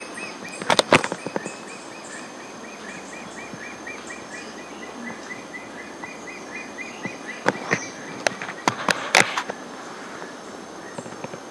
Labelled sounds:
Barred Hawk (Morphnarchus princeps)
- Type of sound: song
- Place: Fortuna Forest Reserve, Chiriquí, Panama
- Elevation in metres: 1400
- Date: 2012-08-24